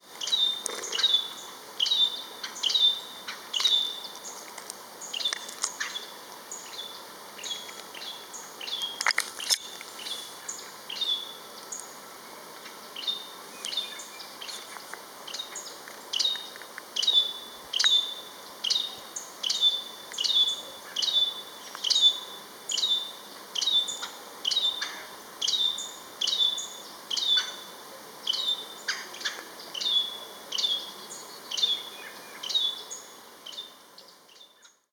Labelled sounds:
Carolina Wren (Thryothorus ludovicianus)
- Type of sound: call
- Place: Bogue Chitto NWR, Picayune, Pearl River County, Mississippi, United States
- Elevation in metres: 10
- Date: 2019-03-17 07:40
- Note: Sequence of repeated atypical calls